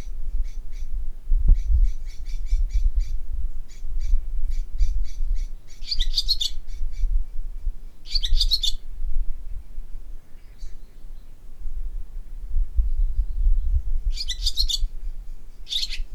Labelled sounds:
Barn Swallow (Hirundo rustica)
- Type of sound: call